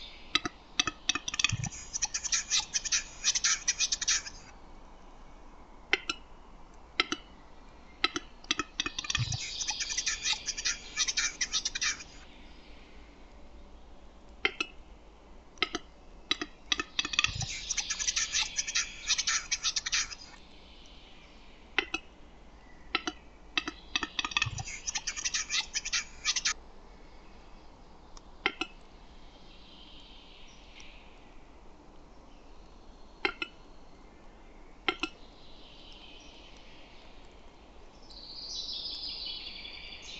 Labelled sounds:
Western Capercaillie (Tetrao urogallus)